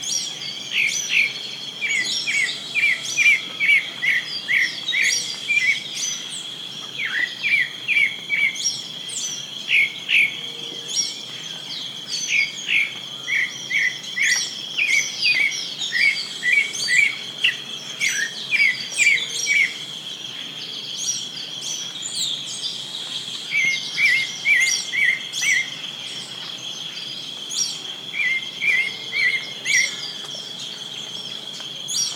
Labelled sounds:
Pale-breasted Thrush (Turdus leucomelas)
- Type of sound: song